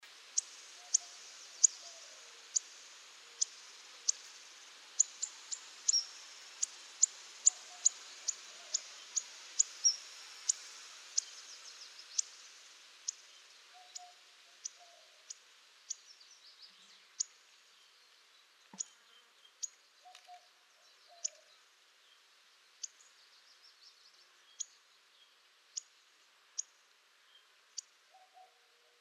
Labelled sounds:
Vermilion Flycatcher (Pyrocephalus obscurus)
- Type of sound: call
- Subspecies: flammeus
- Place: San Bernardino National Wildlife Refuge, Cochise County, Arizona, United States
- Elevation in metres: 1100
- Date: 2015-05-25 13:32